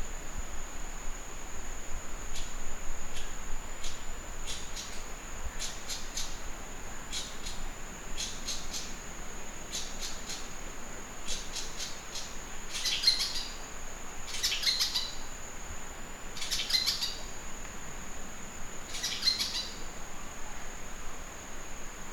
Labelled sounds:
Rarotonga Monarch (Pomarea dimidiata)